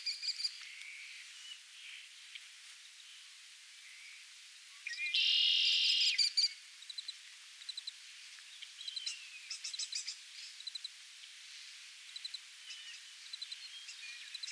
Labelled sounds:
American Kestrel (Falco sparverius)
- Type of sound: song
- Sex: male
- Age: adult
- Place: Yakima Canyon at Lmuma Creek, Kittitas County, Washington, United States
- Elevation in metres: 400
- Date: 2022-05-12 09:05
- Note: Male vocalizing while doing undulating display flight